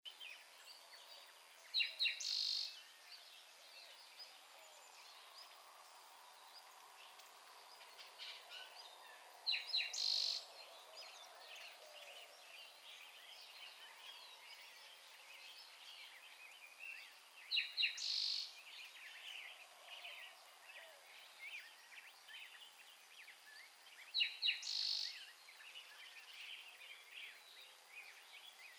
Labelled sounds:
Spotted Towhee (Pipilo maculatus)
- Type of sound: song
- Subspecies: montanus
- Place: Portal, Arizona, United States
- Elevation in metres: 1400
- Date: 2011-05-31 07:12